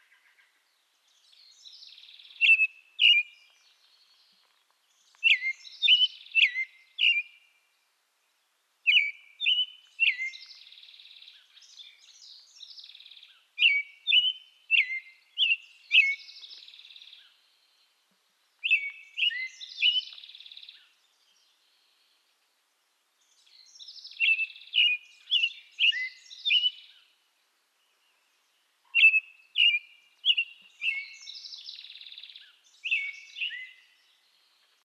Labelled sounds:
American Robin (Turdus migratorius)
- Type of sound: song